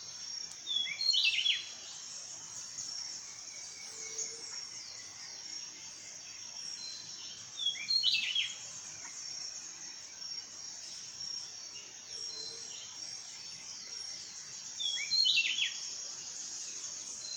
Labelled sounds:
Rufous-breasted Wren (Pheugopedius rutilus)
- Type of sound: song